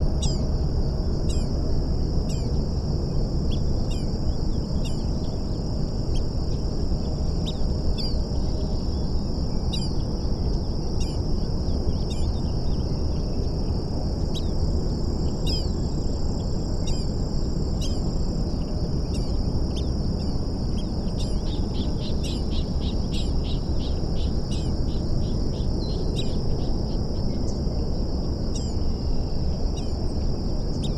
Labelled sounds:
Black-bellied Whistling Duck (Dendrocygna autumnalis)
- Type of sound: alarm call
- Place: Minatitlan, refineria de SAnta Alejandrina, Veracruz, Mexico
- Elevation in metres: 40
- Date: 2016-02-26 08:00
- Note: wiltronics, two birds on water